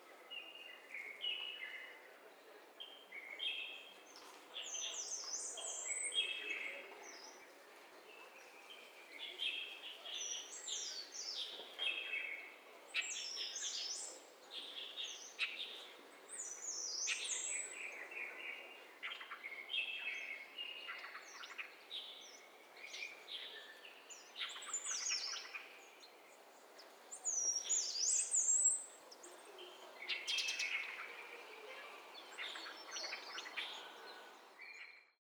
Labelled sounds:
Yellow-browed Warbler (Phylloscopus inornatus)